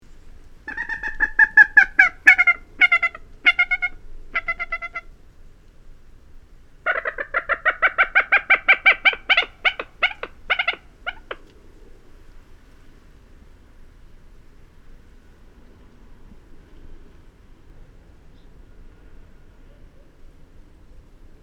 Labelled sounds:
Common Gallinule (Gallinula galeata)
- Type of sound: call
- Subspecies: cachinnans
- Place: Imperial Dam, Imperial Co., California, United States
- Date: 2009-01-03 07:50